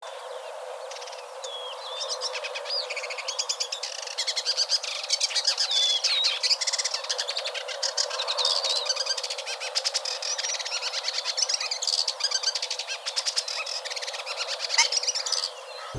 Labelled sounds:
Sykes's Warbler (Iduna rama)
- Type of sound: song
- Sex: male
- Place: Karaulbazar District, Bukhara Province, Uzbekistan
- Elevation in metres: 220
- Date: 2014-05-08 06:30